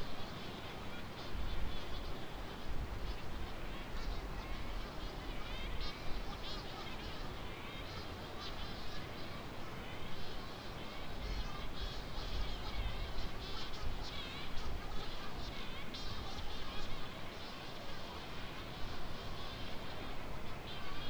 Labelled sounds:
Cory's Shearwater (Calonectris borealis)